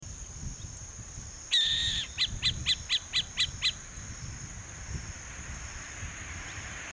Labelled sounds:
Burrowing Owl (Athene cunicularia)
- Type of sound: song
- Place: Aracruz, Espirito Santo, Brazil
- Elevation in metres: 60
- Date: 2013-02-04 09:30